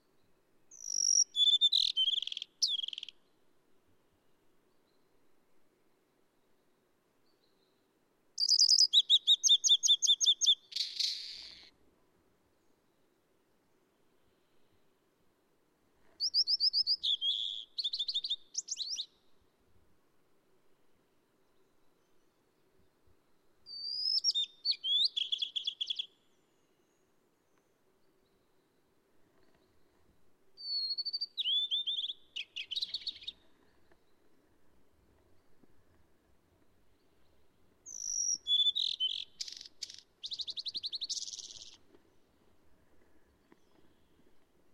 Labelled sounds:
Blue-and-white Flycatcher (Cyanoptila cyanomelana)
- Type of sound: song